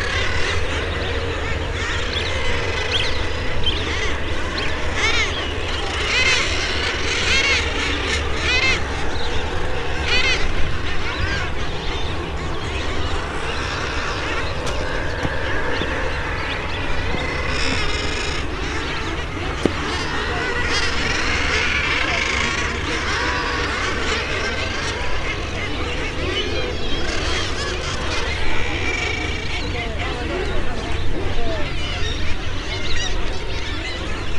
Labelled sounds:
Common Murre (Uria aalge)
- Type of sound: call